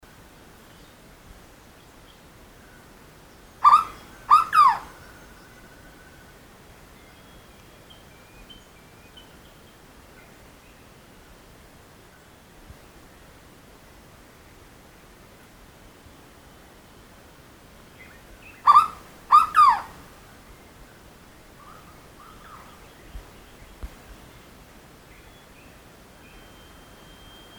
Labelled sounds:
Hooded Berryeater (Carpornis cucullata)
- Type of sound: song
- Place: Serra dos Orgaos National Park. Teresopolis, Brazil
- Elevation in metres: 1400
- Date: 2014-10-28 12:30